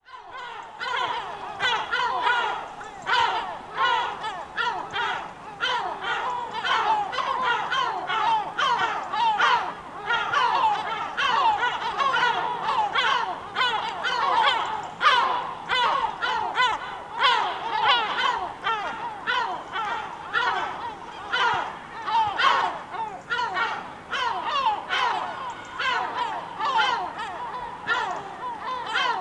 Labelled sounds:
Yellow-legged Gull (Larus michahellis)
- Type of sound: call, flight call
- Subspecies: michahellis
- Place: Marseille, Bouches-du-Rhône, Provence-Alpes-Côte d'Azur, France
- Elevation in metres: 30
- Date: 2015-12-05 15:15
- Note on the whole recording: Territorial birds in flight and standing on a cliff